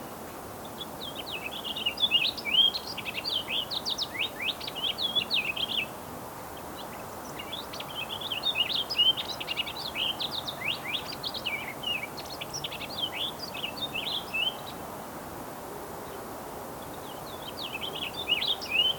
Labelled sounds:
Purple Finch (Haemorhous purpureus)
- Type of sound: song
- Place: Brookline, Hillsborough County, New Hampshire, United States
- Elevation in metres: 70
- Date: 2018-04-07 17:15